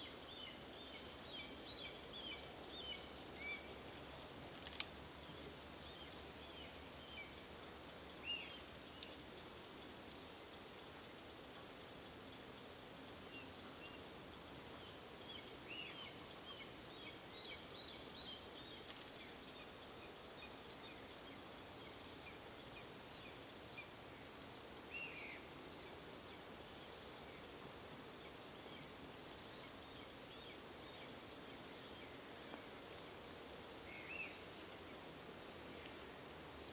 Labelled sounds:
Rufous-tailed Hawk (Buteo ventralis)